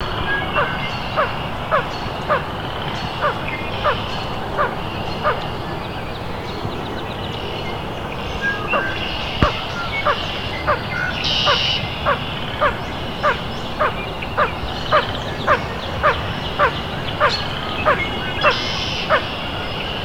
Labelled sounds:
Blue-winged Teal (Spatula discors)
- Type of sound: call
- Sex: female
- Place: Michigan, Metro Beach Metropark, United States
- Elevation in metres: 175
- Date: 2007-04-28